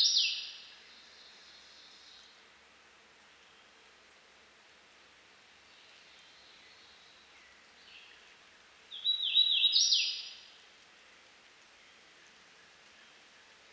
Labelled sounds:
Hooded Warbler (Setophaga citrina)
- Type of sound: song